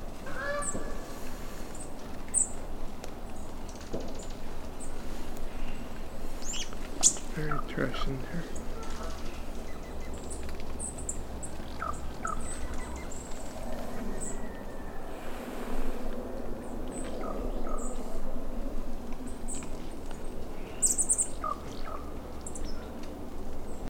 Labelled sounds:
Chestnut-backed Chickadee (Poecile rufescens)
- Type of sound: call